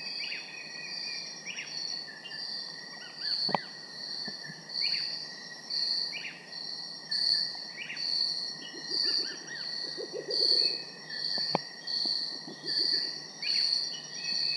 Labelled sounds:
Tawny-browed Owl (Pulsatrix koeniswaldiana)